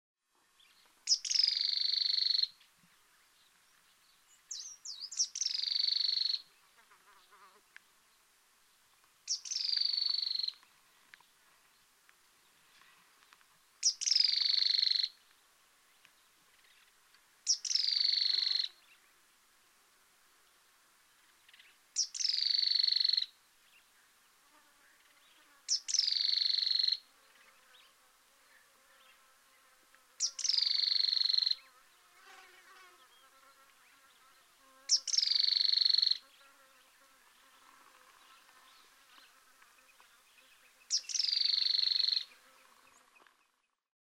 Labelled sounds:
Namaqua Warbler (Phragmacia substriata)
- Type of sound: song
- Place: P2250, Tangua, Western Cape, South Africa
- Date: 2017-09-19 11:00